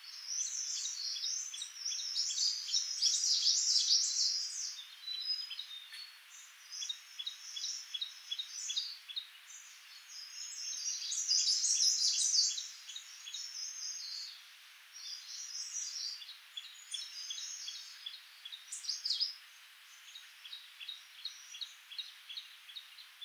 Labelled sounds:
Blyth's Leaf Warbler (Phylloscopus reguloides)
- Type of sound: song